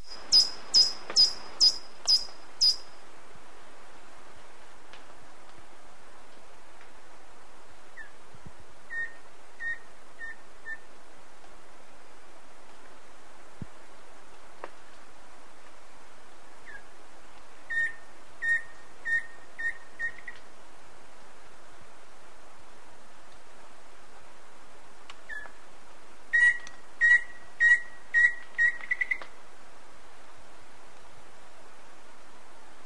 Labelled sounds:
Chestnut-naped Antpitta (Grallaria nuchalis)